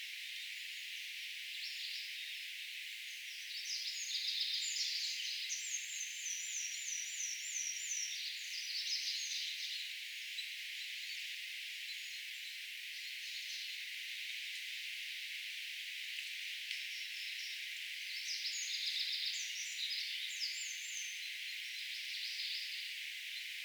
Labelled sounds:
Olive-backed Pipit (Anthus hodgsoni)
- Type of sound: song